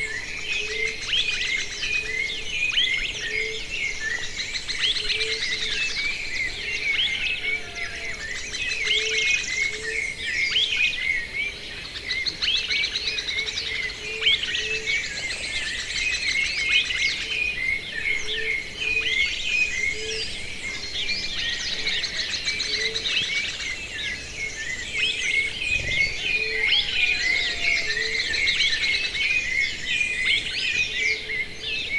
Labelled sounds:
Streaked Flycatcher (Myiodynastes maculatus)
- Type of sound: dawn song